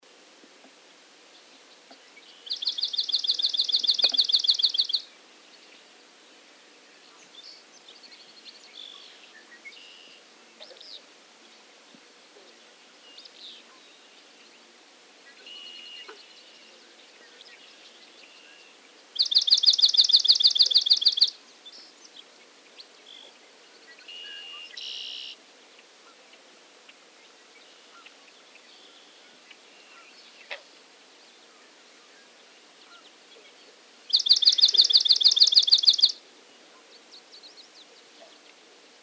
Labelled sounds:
Swamp Sparrow (Melospiza georgiana)
- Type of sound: song
- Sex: male
- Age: adult
- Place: Harmony (near Panama), Chautauqua County, New York, United States
- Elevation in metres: 440
- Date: 2002-06-22 09:30
- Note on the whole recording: Normalized to -3Db, High pass Filter used @ 250 hZ. Background Species: Willow Flycatcher, Red-winged Blackbird, Common Yellowthroat